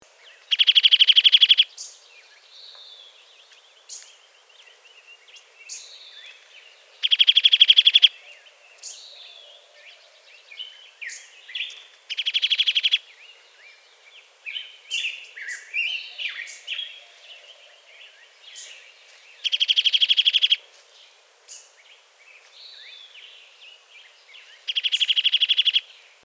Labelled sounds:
Bridled Titmouse (Baeolophus wollweberi)
- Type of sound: call, song
- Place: Cave Creek, Cochise Co., Arizona, United States
- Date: 2009-05-23 06:00